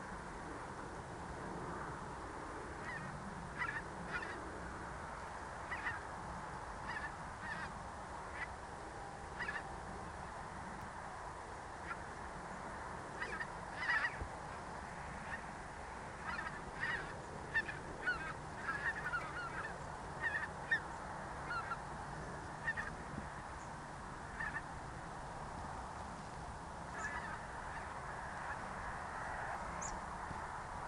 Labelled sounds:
Greater White-fronted Goose (Anser albifrons)
- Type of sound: flight call
- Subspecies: albifrons
- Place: Hochfläche östlich Hochdorf an der Enz bei Ludwigsburg, Baden-Württemberg, Germany
- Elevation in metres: 340
- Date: 2020-10-17 09:15